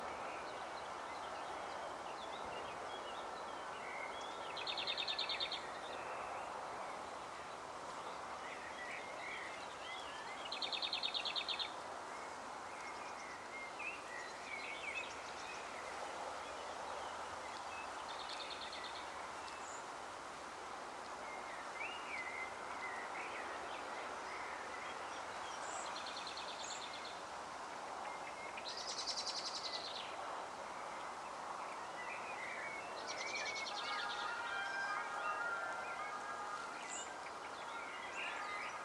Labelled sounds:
Lesser Whitethroat (Curruca curruca)
- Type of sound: call
- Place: Arrondissement d'Arras (near Tilloy-lès-Mofflaines), Pas-de-Calais, Hauts-de-France, France
- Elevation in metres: 80
- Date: 2022-06-13 18:30
- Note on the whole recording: Hello, I would like to know which species is calling on this recordings. I tested on SoundID of Merlin and Birdnet apps and they both indicate a lesser whitethroat (Sylvia curruca) with a high probability but I'm not quite sure about it. If someone could tell me. About the environment, the beacon was put in an arboretum around fields within an agricultural college. Thank you